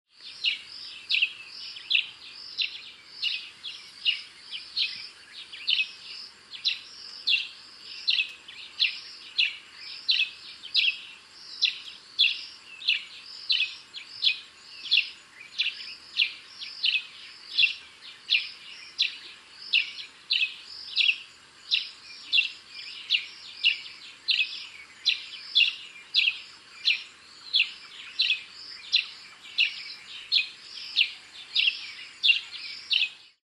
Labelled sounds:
Southern Grey-headed Sparrow (Passer diffusus)
- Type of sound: song
- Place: Mopani area, Kruger National Park, Limpopo, South Africa
- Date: 2013-02-10 08:00